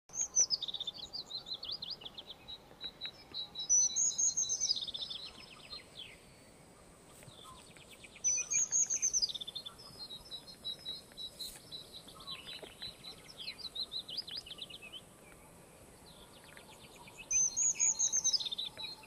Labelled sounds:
European Crested Tit (Lophophanes cristatus)
- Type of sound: song
- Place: Dahme-Spreewald (near Heidesee), Brandenburg, Germany
- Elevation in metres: 40
- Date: 2016-04-29 05:20